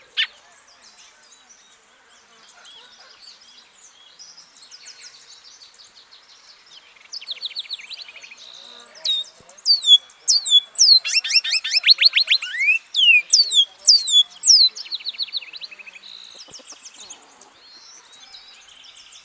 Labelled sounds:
Large-billed Seed Finch (Sporophila crassirostris)
- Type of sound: song